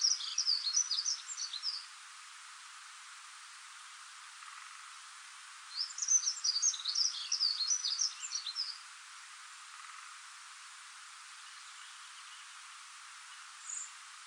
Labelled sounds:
Dunnock (Prunella modularis)
- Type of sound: song